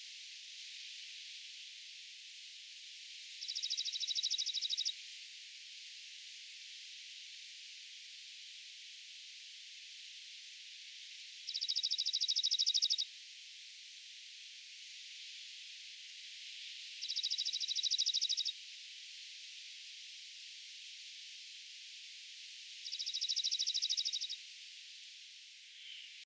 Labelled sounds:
Dark-eyed Junco (Junco hyemalis)
- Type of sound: song